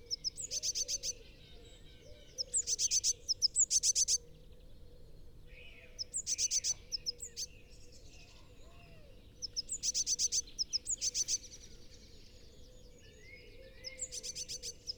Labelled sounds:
Eurasian Blue Tit (Cyanistes caeruleus)